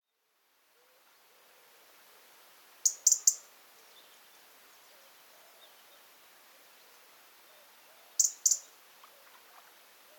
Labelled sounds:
European Robin (Erithacus rubecula)
- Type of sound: call
- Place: Valle del Guadiato (near Villaviciosa de Córdoba), Córdoba, Andalucía, Spain
- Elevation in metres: 320
- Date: 2023-11-21